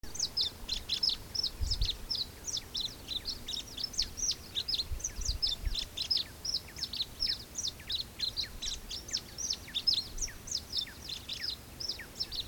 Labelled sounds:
Glossy Flowerpiercer (Diglossa lafresnayii)
- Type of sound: song
- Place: Sotaquirá, Boyacá, Colombia
- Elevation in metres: 3380
- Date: 2015-02-07 06:15